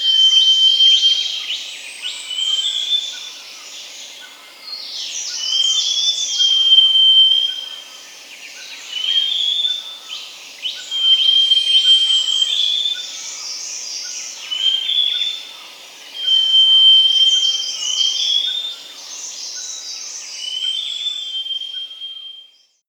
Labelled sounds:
Green Cochoa (Cochoa viridis)
- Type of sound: song